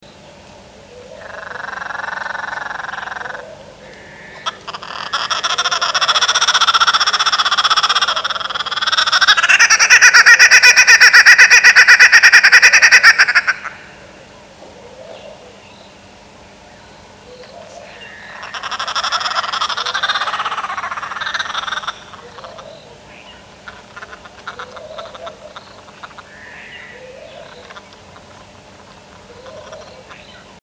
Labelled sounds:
Green Wood Hoopoe (Phoeniculus purpureus)
- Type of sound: call
- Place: Hoedspruit, South Africa
- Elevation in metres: 550
- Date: 2020-04-11 05:30